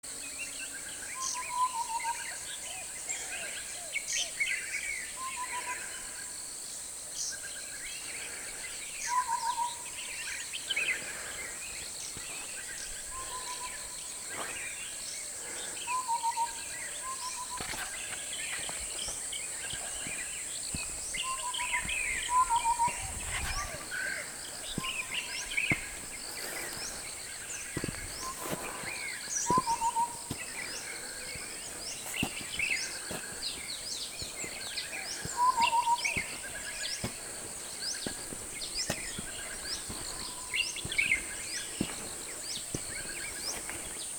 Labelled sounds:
White-browed Scimitar Babbler (Pomatorhinus schisticeps)
- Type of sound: call, song
- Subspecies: schisticeps
- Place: Tatkon, Yamethin, Naypyidaw Union Territory, Myanmar
- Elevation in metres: 440
- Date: 2015-10-27 08:00